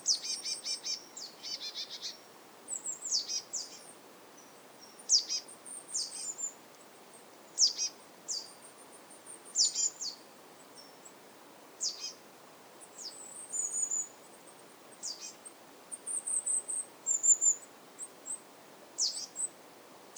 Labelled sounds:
Marsh Tit (Poecile palustris)
- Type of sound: call